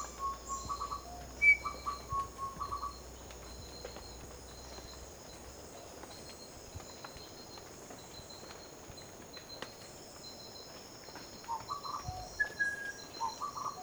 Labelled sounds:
Song Wren (Cyphorhinus phaeocephalus)
- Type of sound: song